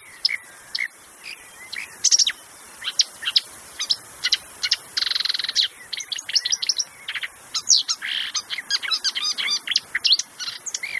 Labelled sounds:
Marsh Warbler (Acrocephalus palustris)
- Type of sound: song